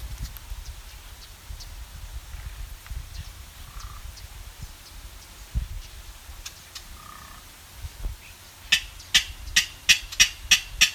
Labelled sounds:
King Rail (Rallus elegans)
- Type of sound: alarm call, call
- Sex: male
- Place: Backridge Rd., Jefferson County, Texas, United States
- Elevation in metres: 0
- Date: 2016-12-28 11:30
- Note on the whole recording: Recorded with iPhone SE. Amplification, high pass filter used in Audacity. Same bird as XC383659 and XC383660